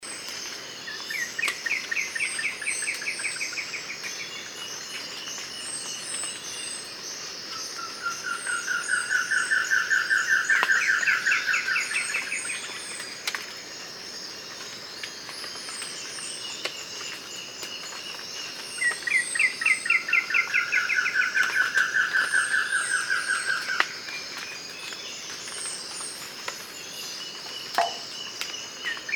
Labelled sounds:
Dusky Antbird (Cercomacroides tyrannina)
- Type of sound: song
- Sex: male
- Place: São Gabriel da Cachoeira, Amazonas, Brazil
- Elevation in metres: 70
- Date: 2004-08-09 06:21
- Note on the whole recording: terra firme forest - faint female song in background